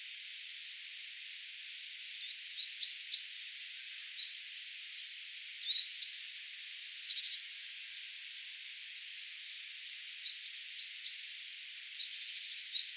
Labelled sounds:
Common Chaffinch (Fringilla coelebs)